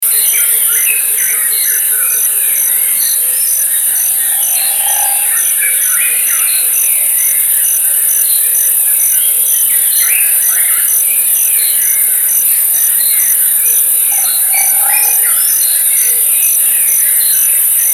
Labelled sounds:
African Broadbill (Smithornis capensis)
- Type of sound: song
- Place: Messina (near Madimbo), Far North, Limpopo, South Africa
- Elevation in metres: 440
- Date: 2018-12-05 04:30